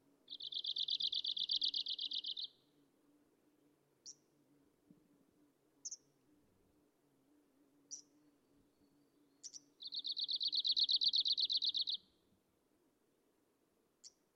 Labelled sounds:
Arctic Warbler (Phylloscopus borealis)